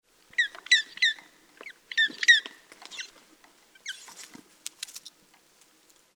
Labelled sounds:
Grey-headed Woodpecker (Picus canus)
- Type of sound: alarm call, flight call
- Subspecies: canus
- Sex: male
- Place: Gmina Stary Brus (near Kołacze), Powiat włodawski, Lubelskie, Poland
- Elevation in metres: 160
- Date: 2016-02-28 15:00